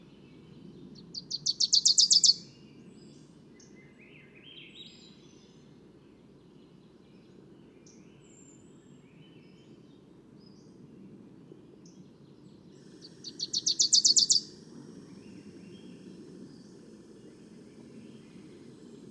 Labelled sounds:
Wilson's Warbler (Cardellina pusilla)
- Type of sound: song
- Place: Pacific Spirit Regional Park, Canada
- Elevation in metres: 100
- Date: 2019-07-08 08:00